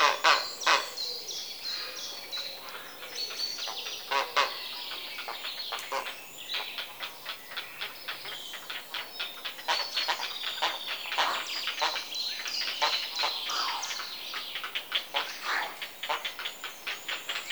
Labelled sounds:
Grey Heron (Ardea cinerea)